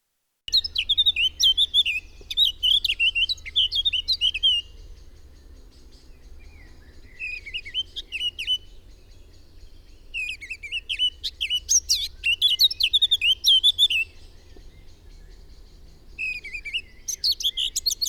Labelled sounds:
Eurasian Blackcap (Sylvia atricapilla)
- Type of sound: song
- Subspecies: atricapilla
- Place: Ryedale District (near West Lutton), North Yorkshire, England, United Kingdom
- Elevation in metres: 100
- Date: 2018-05-05 07:23